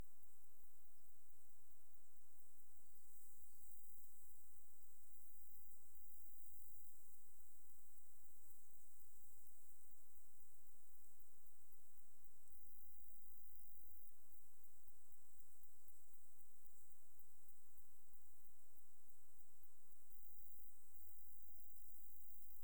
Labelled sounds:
Caribbean meadow katydid (Conocephalus cinereus)
- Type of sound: calling song
- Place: Lesser Antilles: Bonaire, Kralendijk, Waterzuivering, S. Kaminda Lagun, Netherlands
- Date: 2022-11-25 11:03